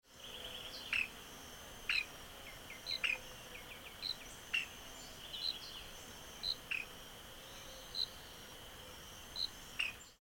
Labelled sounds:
Krattrikse (Laterallus viridis)
- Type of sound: alarm call
- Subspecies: viridis
- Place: French Guiana Awala-Yalimapo, digue, French Guiana
- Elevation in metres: 2
- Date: 2008-06-28